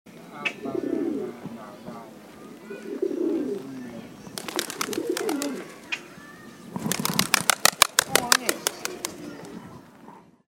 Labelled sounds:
Rock Dove (Columba livia)
- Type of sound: song
- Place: Casitas, Jambelí, El Oro, Ecuador
- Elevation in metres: 0
- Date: 2015-11-05 08:00